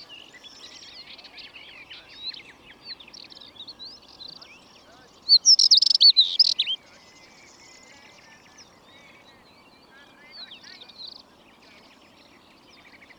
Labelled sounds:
Spectacled Warbler (Curruca conspicillata)
- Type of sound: song